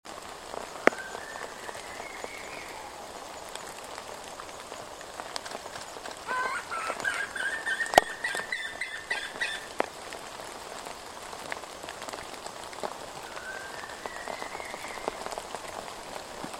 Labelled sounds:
Red-capped Coua (Coua ruficeps)
- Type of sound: call
- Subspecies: ruficeps
- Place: Mahajanga Province; Ankarafantsika National Park, Madagascar
- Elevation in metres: 180
- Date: 2013-11-24 10:00